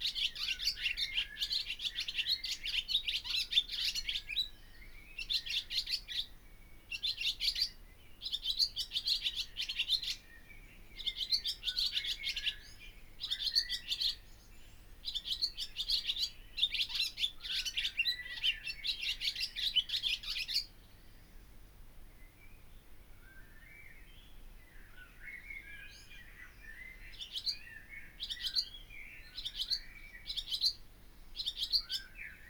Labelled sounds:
Barn Swallow (Hirundo rustica)
- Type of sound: song